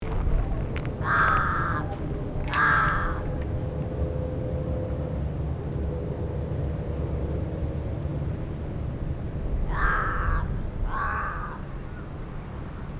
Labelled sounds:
Large-billed Crow (Corvus macrorhynchos)
- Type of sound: flight call
- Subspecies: macrorhynchos
- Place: Serangan island (south), Bali, Indonesia
- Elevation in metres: 0
- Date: 2013-10-24 12:00
- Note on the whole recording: 2 birds flying together and turning around in a savannah area